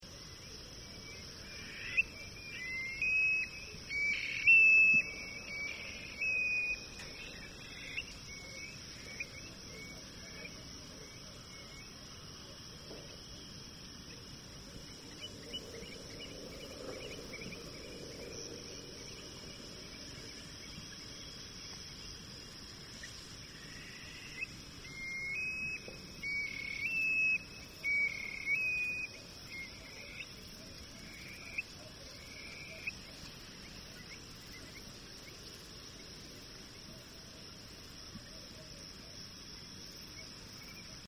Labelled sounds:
Eurasian Stone-curlew (Burhinus oedicnemus)
- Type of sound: call
- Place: Embassament d'Utxesa-Secà, Segrià, Catalunya, Spain
- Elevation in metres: 150
- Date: 2021-08-18 21:00